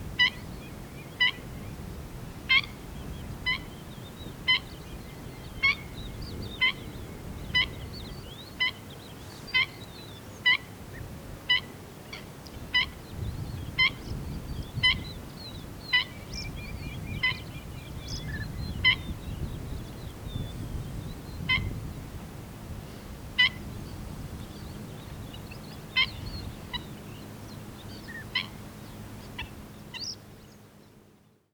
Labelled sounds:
Black-winged Stilt (Himantopus himantopus)
- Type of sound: call